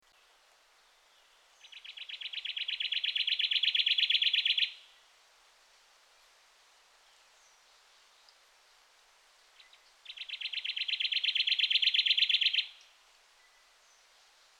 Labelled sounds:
Evergreen Forest Warbler (Bradypterus lopezi)
- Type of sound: song
- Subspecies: usambarae
- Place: Sawmill track, West Usambaras, Lushoto, Tanga Region, Tanzania
- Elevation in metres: 1800
- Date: 1999-09-07 08:05